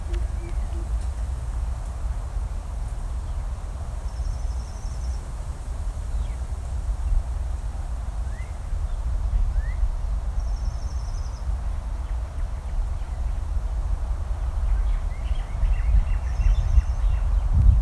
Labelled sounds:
Pale-legged Leaf Warbler (Phylloscopus tenellipes)
- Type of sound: song
- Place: Nanshan Path, Kinmen County, Taiwan
- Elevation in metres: 10
- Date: 2019-04-03 15:00